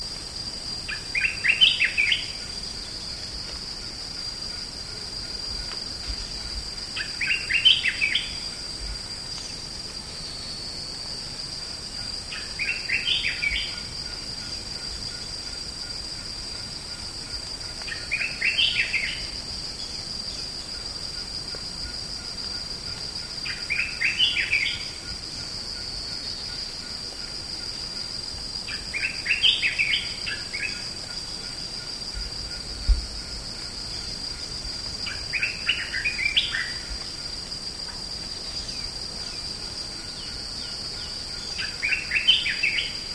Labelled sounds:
Olive-winged Bulbul (Pycnonotus plumosus)
- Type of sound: song
- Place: Sumatra, Way Kambas, Indonesia
- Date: 2002-04-28
- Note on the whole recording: Previously published on AVoCet as AV5574. Certainty: 100%. ID determined by: not specifically indicated; recordist normally sees birds recorded and indicates if any question; matches XC 29595. GPS: GeoHack. Habitat: along the side of the river